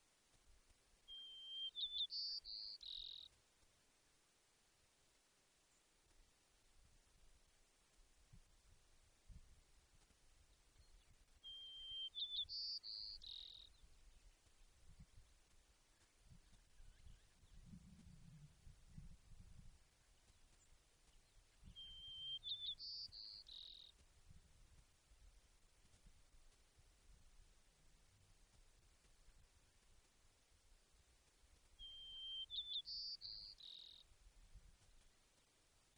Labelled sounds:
White-crowned Sparrow (Zonotrichia leucophrys)
- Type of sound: song